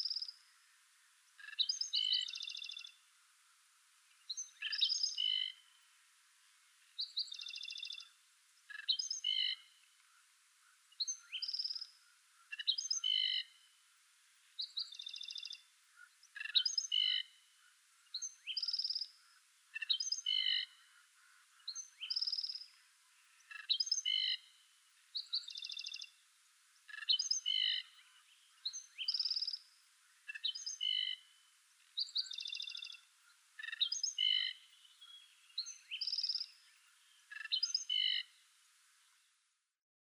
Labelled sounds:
Black-throated Sparrow (Amphispiza bilineata)
- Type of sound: song